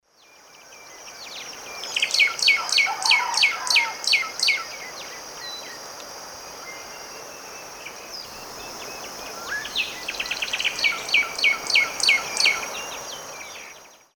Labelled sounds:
Scrub Blackbird (Dives warczewiczi)
- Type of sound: song
- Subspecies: warczewiczi
- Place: Loja: Macará-Zapotillo road, Ecuador
- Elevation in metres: 600